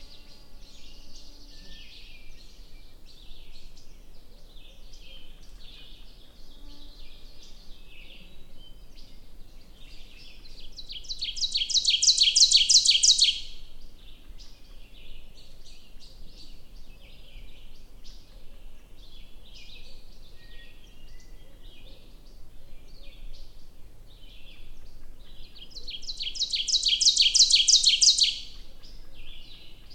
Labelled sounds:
Ovenbird (Seiurus aurocapilla)
- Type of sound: song